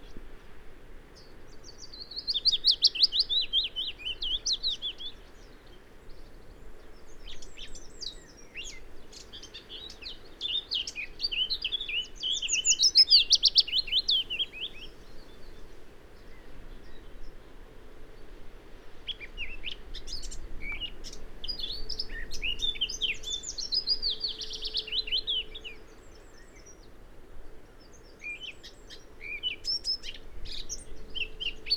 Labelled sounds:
Willow Warbler (Phylloscopus trochilus)
- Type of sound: song
- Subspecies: trochilus
- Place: Ryedale District (near West Lutton), North Yorkshire, England, United Kingdom
- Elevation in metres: 100
- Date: 2022-05-21 07:22